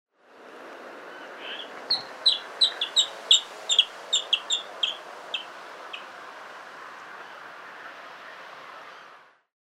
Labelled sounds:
Austral Rail (Rallus antarcticus)